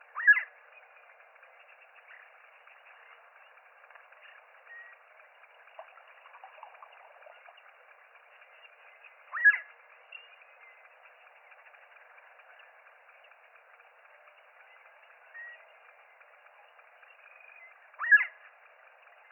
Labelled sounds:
Elegant Quail (Callipepla douglasii)
- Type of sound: song